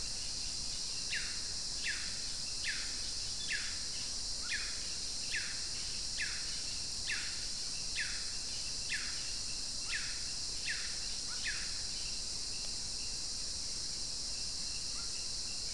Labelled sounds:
Yellow-lored Bristlebill (Bleda notatus)
- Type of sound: call
- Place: Lompole, Bandundu, Mai-Ndombe, Congo (Democratic Republic)
- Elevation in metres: 360
- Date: 2022-12-23